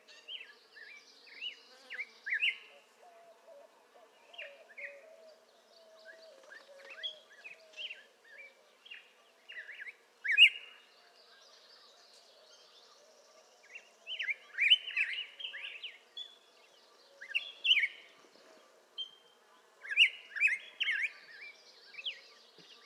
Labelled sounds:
Streak-backed Oriole (Icterus pustulatus)